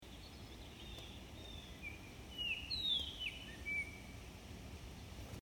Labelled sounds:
Baltimore Oriole (Icterus galbula)
- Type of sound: song
- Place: Upper Merion Township (near King of Prussia), Montgomery County, Pennsylvania, United States
- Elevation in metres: 150
- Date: 2021-05-23 10:00